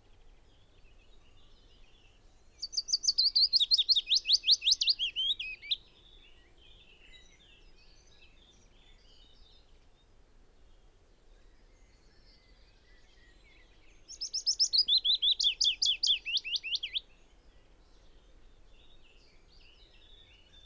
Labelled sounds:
Willow Warbler (Phylloscopus trochilus)
- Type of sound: song